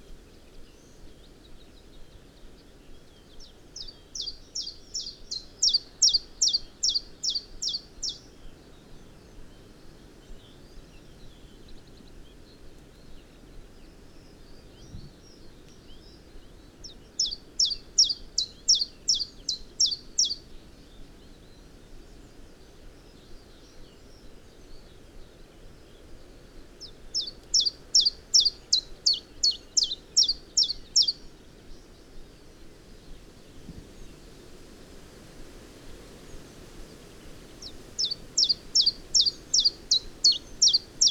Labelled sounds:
Common Chiffchaff (Phylloscopus collybita)
- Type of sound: song